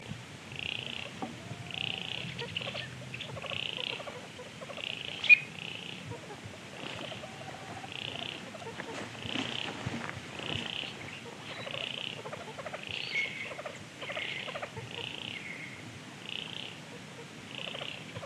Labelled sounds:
Puna Teal (Spatula puna)
- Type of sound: call
- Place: Junin Lake, Junín, Peru
- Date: 2008-08-01 11:00
- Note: ID certainty 100%. (Archiv. tape 535 side A track 108 seq. A)